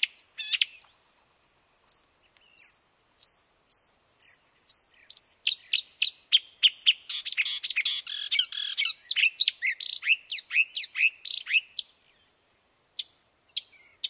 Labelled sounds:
Marsh Warbler (Acrocephalus palustris)